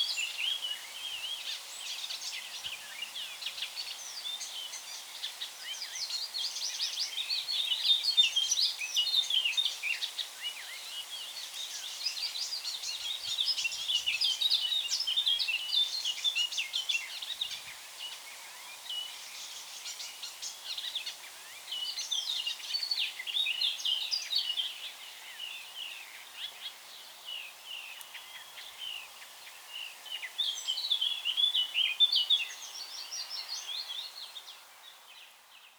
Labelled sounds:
Icterine Warbler (Hippolais icterina)
- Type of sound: song